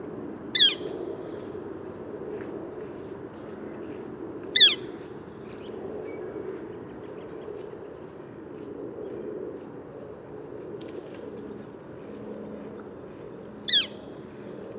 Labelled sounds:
Northern Flicker (Colaptes auratus)
- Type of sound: call
- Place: Jerico Beach, British Columbia, Canada
- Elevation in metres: 0
- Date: 2019-11-14 11:30